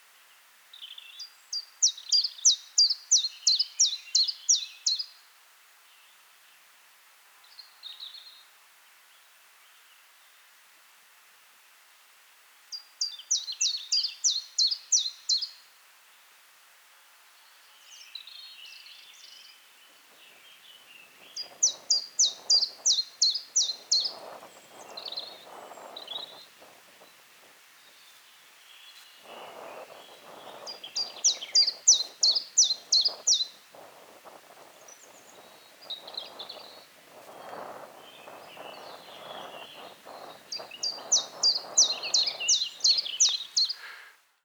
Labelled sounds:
Common Chiffchaff (Phylloscopus collybita)
- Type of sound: song